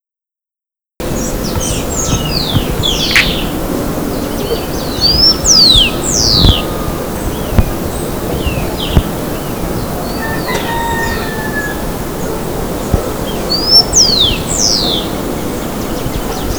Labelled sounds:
Rufous-collared Sparrow (Zonotrichia capensis)
- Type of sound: Voz humana
- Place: Cerro de oro (Manizales, Caldas), Colombia
- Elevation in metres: 2248
- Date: 2023-10-18 06:20